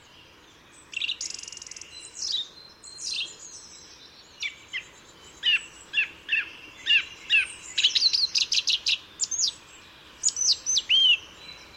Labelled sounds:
Song Thrush (Turdus philomelos)
- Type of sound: song